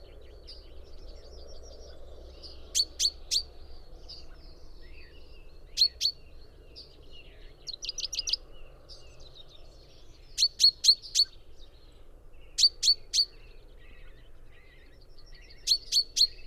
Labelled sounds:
Common Chaffinch (Fringilla coelebs)
- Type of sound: call, song
- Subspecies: coelebs
- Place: Ryedale District, (near Helperthorpe), North Yorkshire, England, United Kingdom
- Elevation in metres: 80
- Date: 2020-03-02 06:37